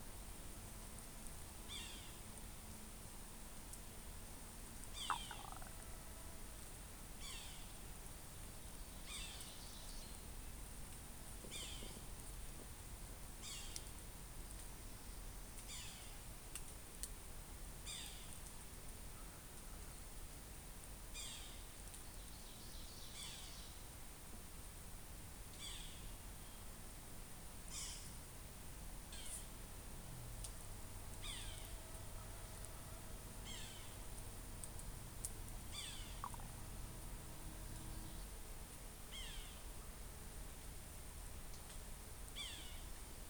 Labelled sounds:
Yellow-bellied Sapsucker (Sphyrapicus varius)
- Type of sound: song
- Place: Matawinie (near Chertsey), Lanaudière, Québec, Canada
- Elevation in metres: 260
- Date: 2023-07-08 08:30
- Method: in the hand